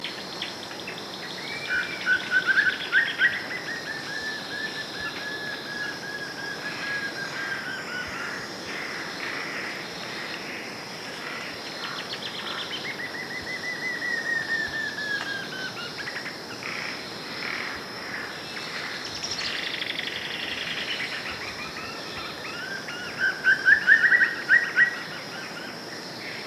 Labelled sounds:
Plain-brown Woodcreeper (Dendrocincla fuliginosa)
- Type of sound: song
- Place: Lower escalera, Bolivar, Venezuela
- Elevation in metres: 200
- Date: 2002-08-02 07:30
- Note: ID certainty 100%. (Archiv. tape 158 side A track 19 seq. A)